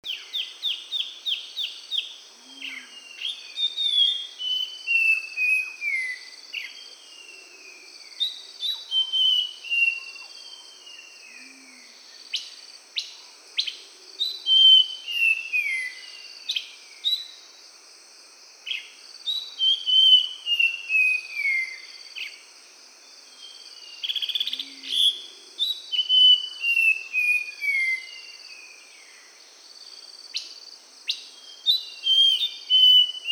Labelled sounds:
Moustached Babbler (Malacopteron magnirostre)
- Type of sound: song
- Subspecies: magnirostre
- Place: Tioman, road to Juara, Malaysia
- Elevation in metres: 280
- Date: 2013-09-29 07:17